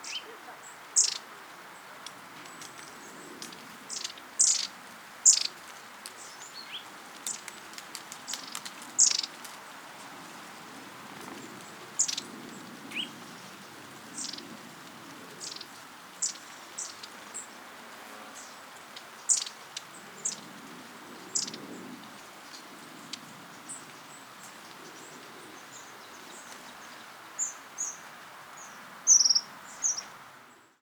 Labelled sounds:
Long-tailed Tit (Aegithalos caudatus)